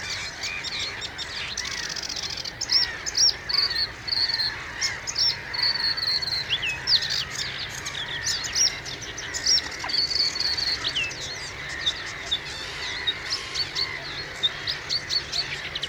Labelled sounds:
Paddyfield Warbler (Acrocephalus agricola)
- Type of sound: song